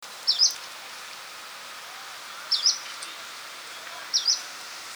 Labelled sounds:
Hume's Leaf Warbler (Phylloscopus humei)
- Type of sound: call
- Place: Al Hadd, Ash Sharqiyah, Oman
- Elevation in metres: 10
- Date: 2018-01-24 10:00